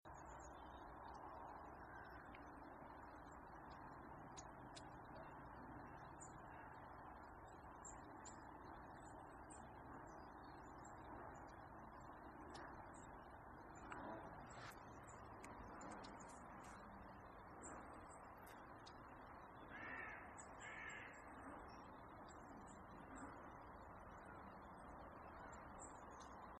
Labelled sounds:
Long-tailed Tit (Aegithalos caudatus)
- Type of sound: call
- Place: Margem do Rio Minho, Vila Nova de Cerveira, Viana do Castelo, Portugal
- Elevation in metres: 0
- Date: 2019-02-02 12:18